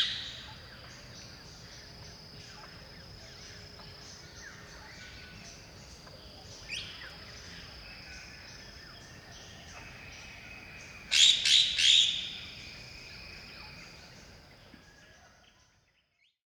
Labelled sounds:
Rose-ringed Parakeet (Psittacula krameri)
- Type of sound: call